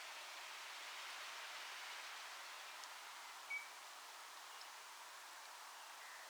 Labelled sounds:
European Golden Plover (Pluvialis apricaria)
- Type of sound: flight call, nocturnal flight call
- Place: Hov, Uppsala, Uppsala län, Sweden
- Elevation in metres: 30
- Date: 2024-04-28 20:15